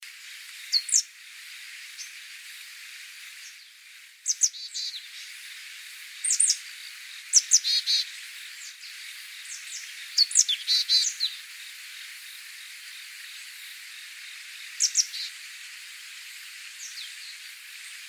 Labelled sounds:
Marsh Tit (Poecile palustris)
- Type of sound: call
- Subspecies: hellmayri
- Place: Pohang-si, Gyeongsangbuk-do, South Korea
- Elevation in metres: 50
- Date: 2014-09-10 09:00